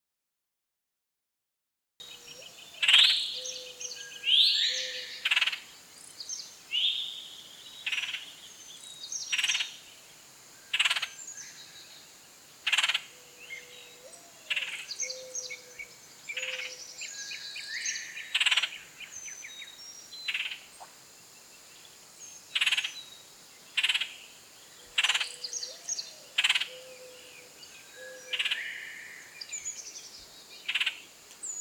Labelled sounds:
Red-headed Woodpecker (Melanerpes erythrocephalus)
- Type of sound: call
- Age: adult
- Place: Mayo, Lafayette County, Florida, United States
- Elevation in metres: 10
- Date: 2022-06-06 08:30
- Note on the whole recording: Chatter call issued by adult as it perched near the nest cavity while holding food in its bill. Presumably the adults were attempting to entice the nestling(s) to the entrance and ultimately to fledge. 2 seconds silence inserted at beginning and end of clip